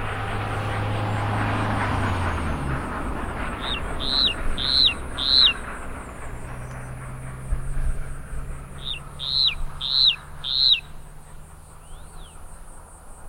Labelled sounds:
Javan Bush Warbler (Locustella montis)